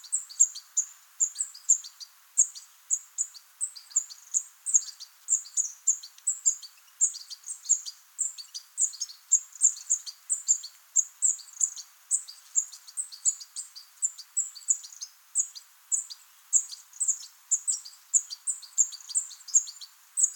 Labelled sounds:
European Goldfinch (Carduelis carduelis)
- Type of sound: begging call